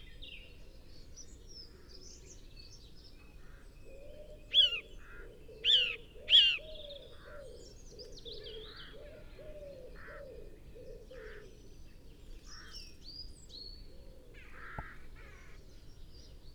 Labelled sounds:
Song Thrush (Turdus philomelos)
- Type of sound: song